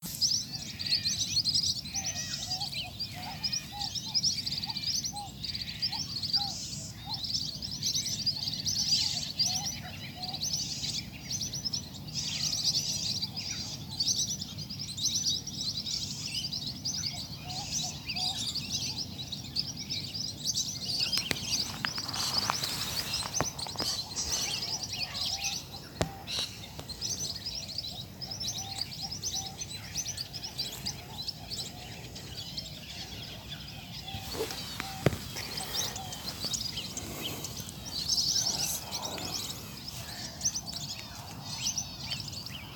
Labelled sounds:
Crimson Finch (Neochmia phaeton)
- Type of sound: call
- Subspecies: phaeton
- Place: Leanyer, City of Darwin, Northern Territory, Australia
- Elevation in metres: 10
- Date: 2022-10-16 06:43